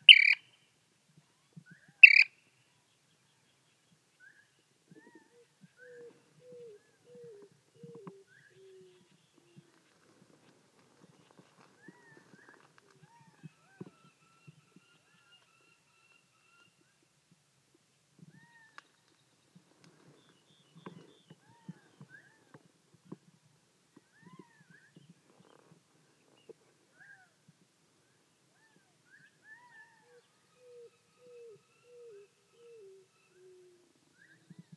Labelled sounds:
Greater Roadrunner (Geococcyx californianus)
- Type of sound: song